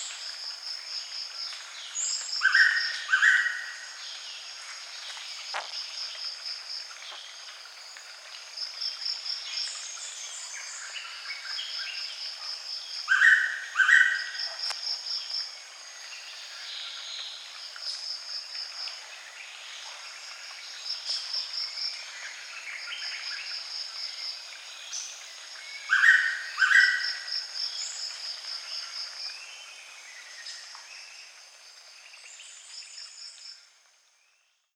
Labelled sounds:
Blue-winged Pitta (Pitta moluccensis)
- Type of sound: song